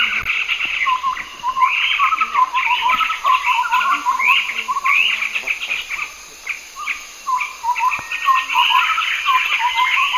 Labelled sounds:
Chestnut-rumped Babbler (Stachyris maculata)
- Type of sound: call, song
- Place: Borneo Rainforest Lodge, Danum Valley, Sabah, Borneo, Malaysia
- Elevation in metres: 170
- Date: 2015-04-15 09:30